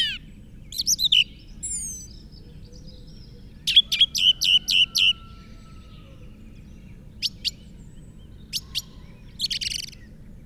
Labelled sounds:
Song Thrush (Turdus philomelos)
- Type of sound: song